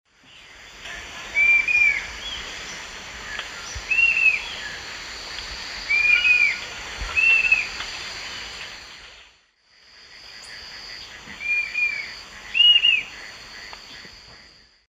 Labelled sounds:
Yellow-crowned Tyrannulet (Tyrannulus elatus)
- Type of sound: song
- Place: Sucumbíos: 'La Selva Jungle Lodge', n bank Río Napo, Ecuador
- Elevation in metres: 220